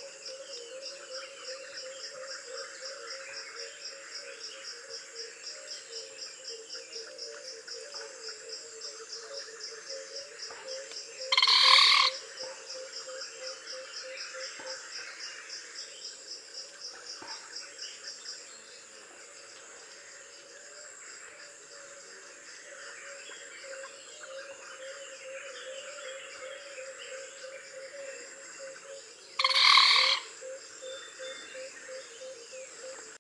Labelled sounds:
Rufous-sided Broadbill (Smithornis rufolateralis)
- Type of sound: song